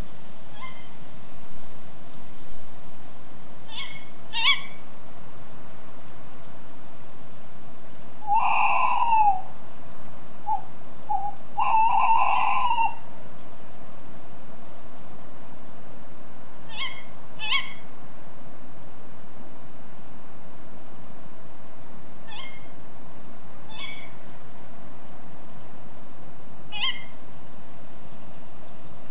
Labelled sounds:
Tawny Owl (Strix aluco)